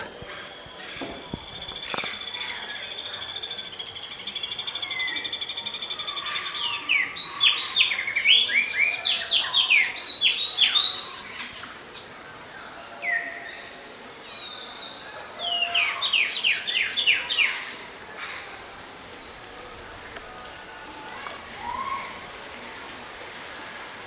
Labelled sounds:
Dohrn's Warbler (Sylvia dohrni)
- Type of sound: song
- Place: Santo António, Pagué, Príncipe, Sao Tome
- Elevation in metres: 170
- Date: 2016-07-01 09:00